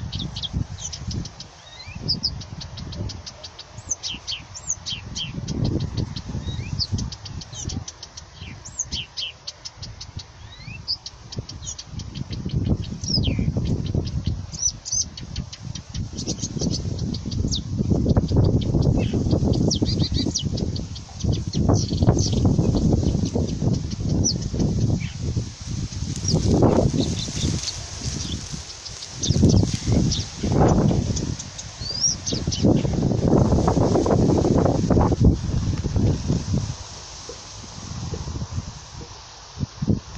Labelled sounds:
Blyth's Reed Warbler (Acrocephalus dumetorum)
- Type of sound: song